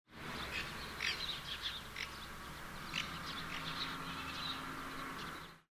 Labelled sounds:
Pale Crag Martin (Ptyonoprogne obsoleta)
- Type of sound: flight call
- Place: Oman, Mudayy
- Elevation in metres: 550
- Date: 2023-01-24 08:30